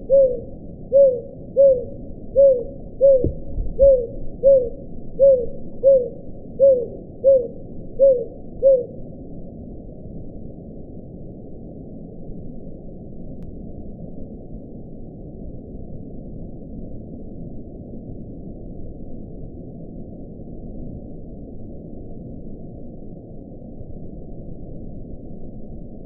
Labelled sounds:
Narina Trogon (Apaloderma narina)
- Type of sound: song